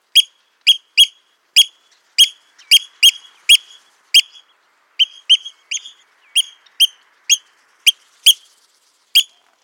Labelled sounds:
Eurasian Oystercatcher (Haematopus ostralegus)
- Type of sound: flight call
- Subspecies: ostralegus
- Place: Rif, Iceland
- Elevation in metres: 10
- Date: 2017-07-31 07:00